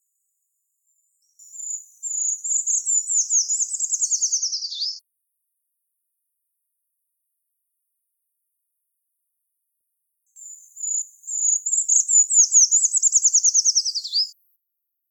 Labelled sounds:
Eurasian Treecreeper (Certhia familiaris)
- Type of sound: song
- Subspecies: macrodactyla
- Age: adult
- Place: Vaals, Vaals, Limburg, Netherlands
- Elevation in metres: 300
- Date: 2024-04-05 07:31